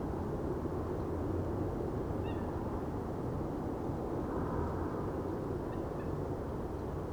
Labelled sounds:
Eurasian Coot (Fulica atra)
- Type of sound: nocturnal flight call
- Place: Saint-Junien, Haute-Vienne, Nouvelle-Aquitaine, France
- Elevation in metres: 220
- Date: 2022-04-10 05:10